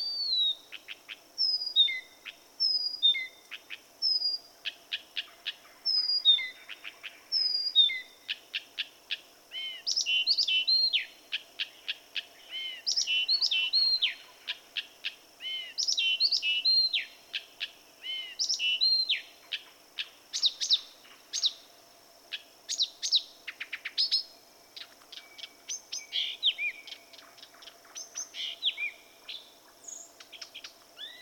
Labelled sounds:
Blyth's Reed Warbler (Acrocephalus dumetorum)